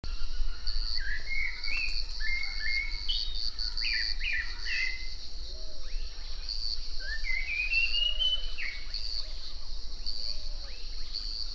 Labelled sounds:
Pale-breasted Thrush (Turdus leucomelas)
- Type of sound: flight call, song
- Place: Barba Azul Nature Reserve, Bolivia
- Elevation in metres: 150
- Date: 2017-09-21 05:30
- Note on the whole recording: Bird singing in forest under-story perhaps 1-2 metre above ground. Forest with little light, pre-dawn